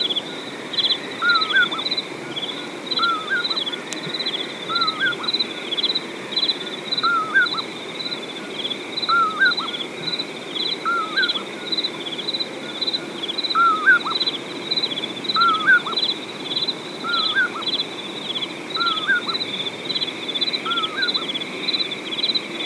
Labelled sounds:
Common Poorwill (Phalaenoptilus nuttallii)
- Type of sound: song